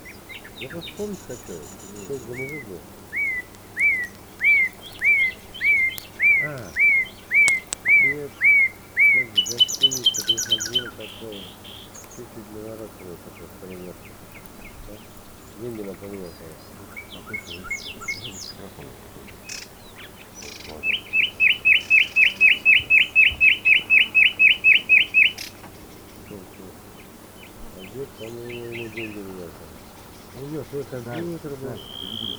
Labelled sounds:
Common Nightingale (Luscinia megarhynchos)
- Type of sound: song